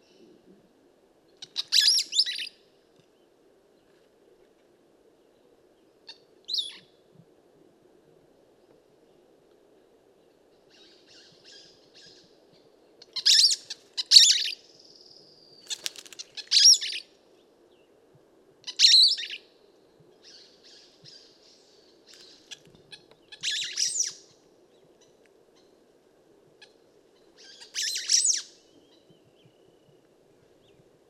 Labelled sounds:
Sulphur-bellied Flycatcher (Myiodynastes luteiventris)
- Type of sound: call